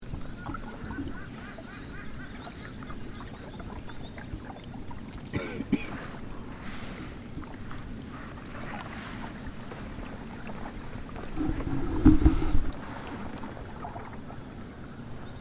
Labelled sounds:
Black-and-white-casqued Hornbill (Bycanistes subcylindricus)
- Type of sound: song
- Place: Mbam et Djerem National Park, Sanaga river, near to the WCS research station for Chimpanzee studies, Cameroon
- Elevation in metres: 700
- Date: 2019-03-04 16:00
- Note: Same pair as XC465338 but just one minute later